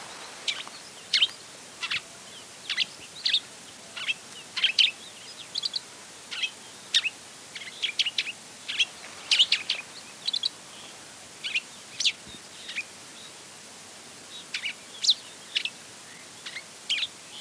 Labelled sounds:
Yellow-throated Sparrow (Gymnoris xanthocollis)
- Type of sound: song
- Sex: male
- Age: adult
- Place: Bharatpur (near Shreenagar Rural), Bharatpur Division, Rajasthan, India
- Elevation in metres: 180
- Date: 1986-02-12 11:55
- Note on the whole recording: One male singing next to nest in acacia tree. In open thorn-scrub/acacia area southwest of the temple